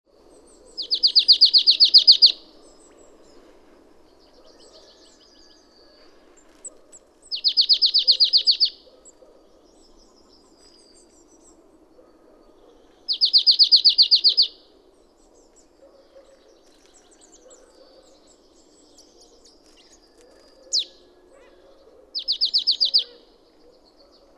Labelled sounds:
Marsh Tit (Poecile palustris)
- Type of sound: song
- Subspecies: palustris
- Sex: male
- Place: Gmina Czosnów (near Czosnów), nowodworski, mazowieckie, Poland
- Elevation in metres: 80
- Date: 2018-03-08 10:00